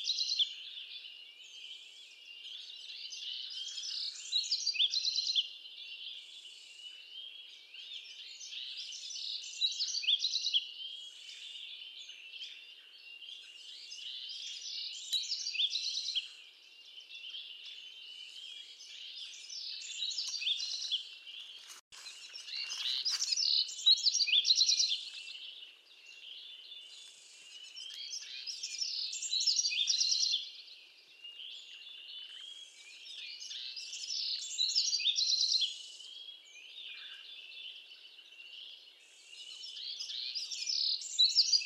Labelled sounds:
House Wren (Troglodytes aedon)
- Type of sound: song